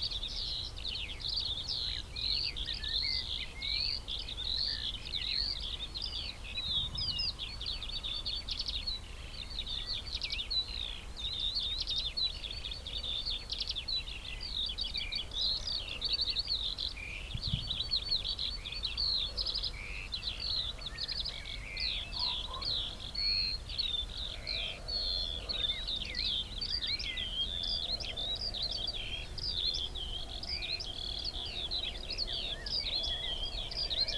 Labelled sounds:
Eurasian Skylark (Alauda arvensis)
- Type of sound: song